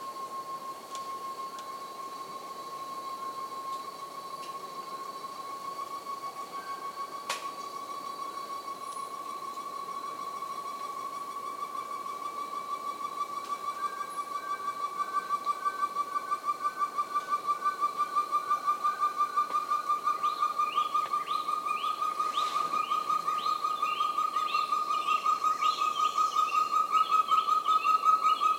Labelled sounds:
Schwartz's Antthrush (Chamaeza turdina)
- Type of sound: song